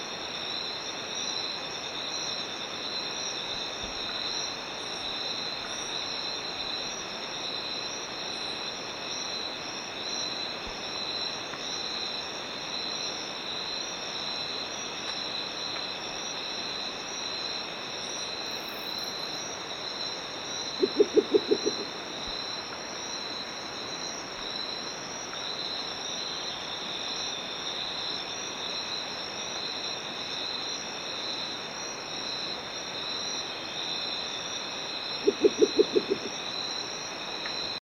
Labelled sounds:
Spectacled Owl (Pulsatrix perspicillata)
- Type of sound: song